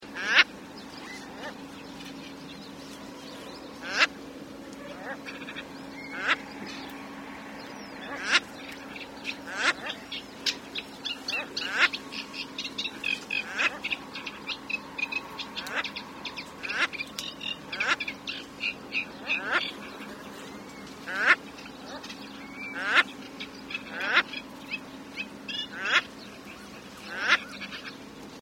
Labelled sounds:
Common Shelduck (Tadorna tadorna)
- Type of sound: alarm call, call
- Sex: female
- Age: adult
- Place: Fraga, Baix Cinca, Aragó, Spain
- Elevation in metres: 100
- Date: 2021-07-12 09:00